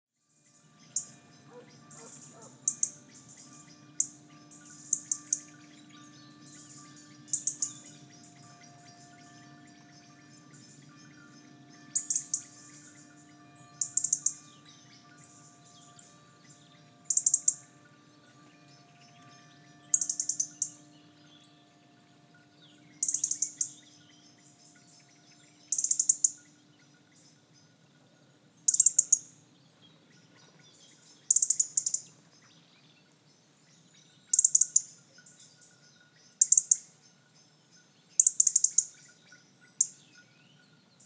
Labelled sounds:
European Robin (Erithacus rubecula)
- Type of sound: call
- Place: Sceautres, Ardèche, Auvergne-Rhône-Alpes, France
- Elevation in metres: 480
- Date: 2022-10-04 19:10
- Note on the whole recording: High-pass filtered. d100 + clippy em272